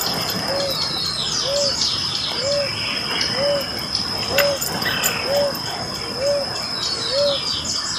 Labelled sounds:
Ruddy Ground Dove (Columbina talpacoti)
- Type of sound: song
- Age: adult
- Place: Setor Samambaia, mata seca, perto da UFG-Agronomia, Goiânia-Goiás, Brazil
- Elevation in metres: 750
- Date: 2021-12-08 7:19